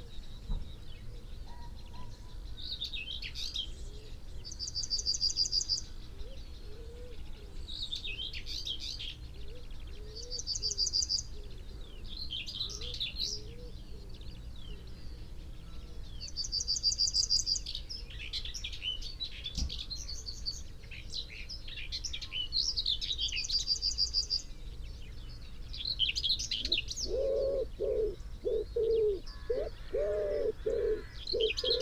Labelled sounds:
Common Whitethroat (Curruca communis)
- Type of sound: song